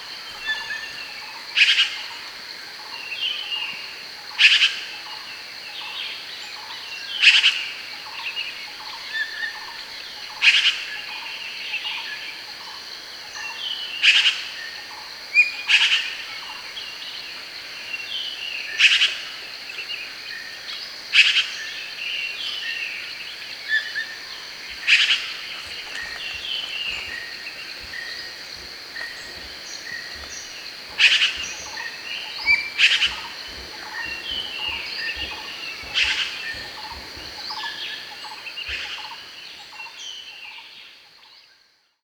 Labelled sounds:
Red-billed Blue Magpie (Urocissa erythroryncha)
- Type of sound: call